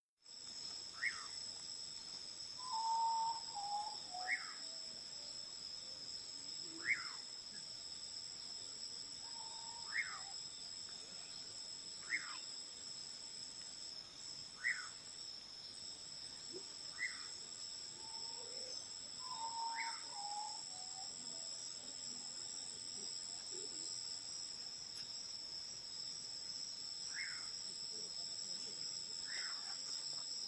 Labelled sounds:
Pauraque (Nyctidromus albicollis)
- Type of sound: song
- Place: Puerto Lleras, Meta, Colombia
- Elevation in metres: 240
- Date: 2016-08-07 18:39